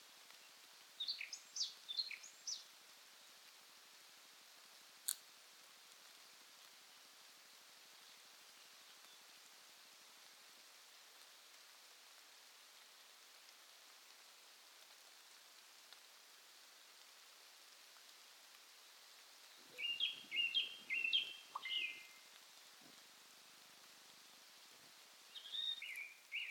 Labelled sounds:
Song Thrush (Turdus philomelos)
- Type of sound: song